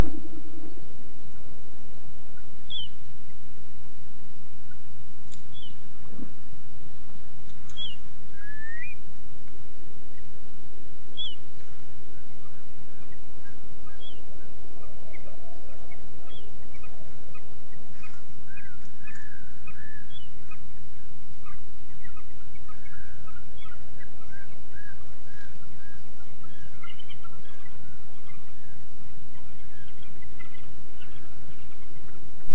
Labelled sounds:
Little Ringed Plover (Charadrius dubius)
- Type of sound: nocturnal flight call
- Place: Carne, Wexford, County Wexford, Ireland
- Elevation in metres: 0
- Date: 2022-08-08 04:30